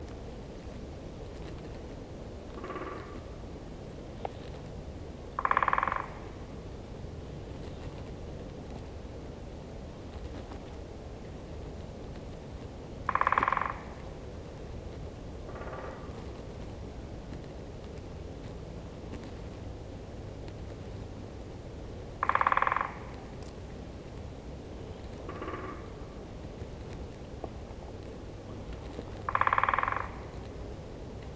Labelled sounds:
Great Spotted Woodpecker (Dendrocopos major)
- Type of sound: drumming
- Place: Tyresta National Park, Sweden
- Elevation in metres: 40
- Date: 2012-03-20
- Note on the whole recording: Two Greater-spotted Woodpeckers drumming